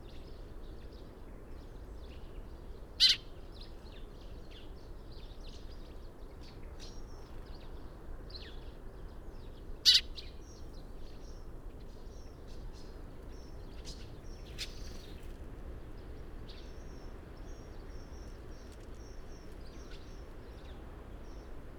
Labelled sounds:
Eurasian Tree Sparrow (Passer montanus)